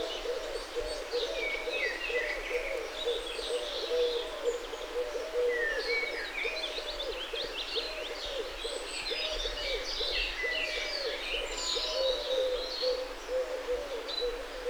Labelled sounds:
Eurasian Collared Dove (Streptopelia decaocto)
- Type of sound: song